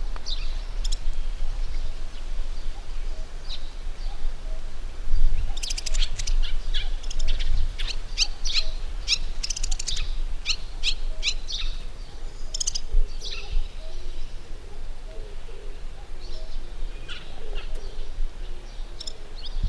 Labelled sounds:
Barn Swallow (Hirundo rustica)